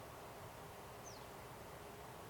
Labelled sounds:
Common Reed Bunting (Emberiza schoeniclus)
- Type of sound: Nocturnal flight call, flight call
- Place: Châlons-en-Champagne, Marne, Grand Est, France
- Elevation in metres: 90
- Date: 2018-11-23 07:30